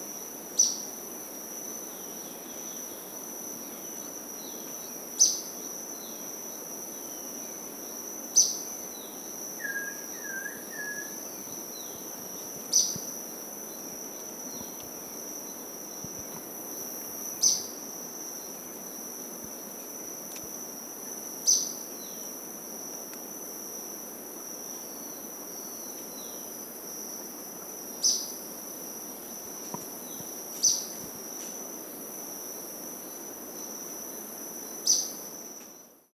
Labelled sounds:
Ornate Flycatcher (Myiotriccus ornatus)
- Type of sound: call